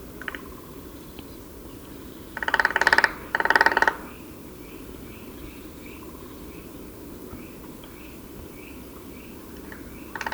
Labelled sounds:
Lesser Spotted Woodpecker (Dryobates minor)